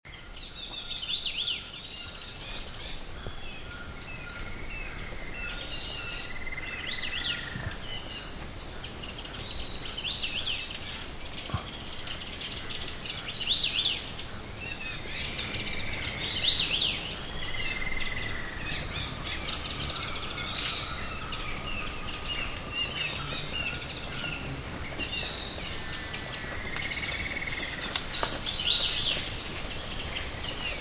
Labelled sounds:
Dusky-capped Greenlet (Pachysylvia hypoxantha)